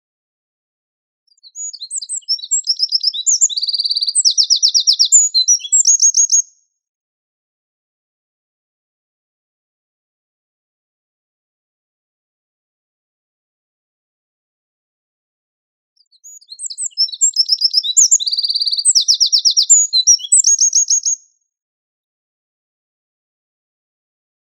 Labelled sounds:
Eurasian Wren (Troglodytes troglodytes)
- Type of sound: song
- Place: Biebrza, Bagno Ławki (Ławki Swamp), Lower Biebrza Basin, Grobla Honczarowska, Poland
- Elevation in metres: 100
- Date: 2019-03-31 11:30